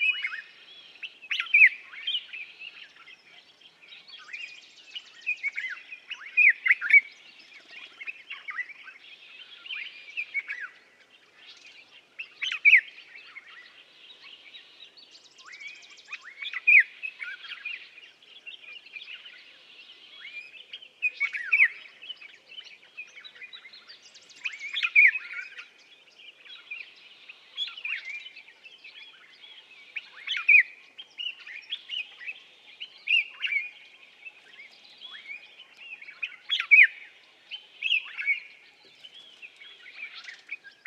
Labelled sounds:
Dark-capped Bulbul (Pycnonotus tricolor)
- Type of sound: song